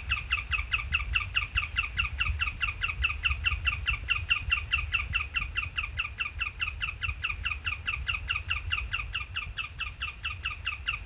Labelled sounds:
El Oro Tapaculo (Scytalopus robbinsi)
- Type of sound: song